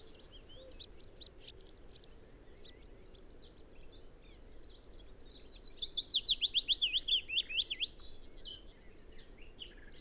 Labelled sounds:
Willow Warbler (Phylloscopus trochilus)
- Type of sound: song